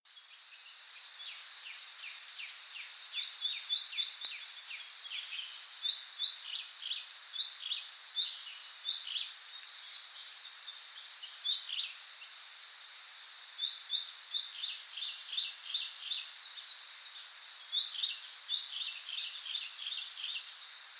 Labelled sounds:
Buff-throated Apalis (Apalis rufogularis)
- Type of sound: song
- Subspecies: rufogularis
- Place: Obala, Centre, Cameroon
- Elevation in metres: 550
- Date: 2014-12-13 08:30
- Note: Pair duetting? Only one male was seen